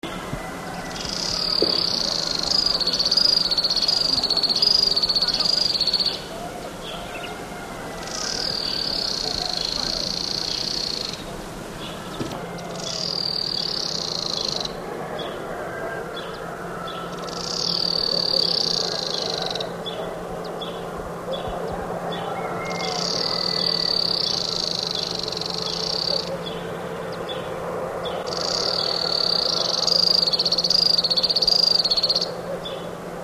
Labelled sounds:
Short-billed Canastero (Asthenes baeri)
- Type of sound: song
- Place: San José de las Salinas, Córdoba, Argentina
- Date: 1997-09-19